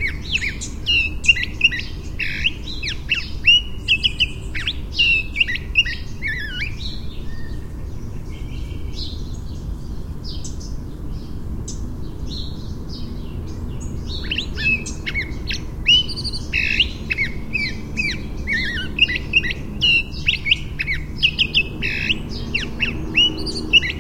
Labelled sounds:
Curve-billed Thrasher (Toxostoma curvirostre)
- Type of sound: song